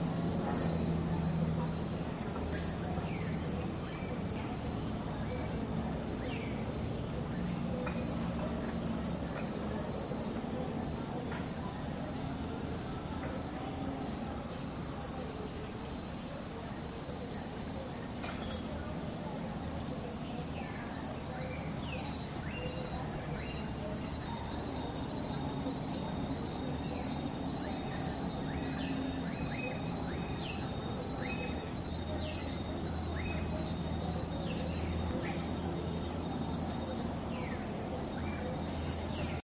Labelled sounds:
Fan-tailed Warbler (Basileuterus lachrymosus)
- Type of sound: call